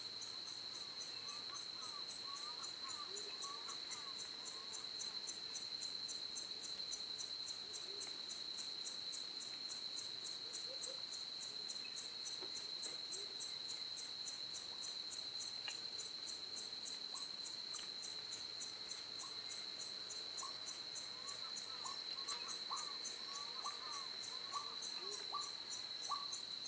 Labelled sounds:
Giant Snipe (Gallinago undulata)
- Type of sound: flight call, nocturnal flight call
- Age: adult
- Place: Taquaral de Goiás, Taquaral de Goiás, Goiás, Brazil
- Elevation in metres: 750
- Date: 2023-02-28 5:47
- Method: in the hand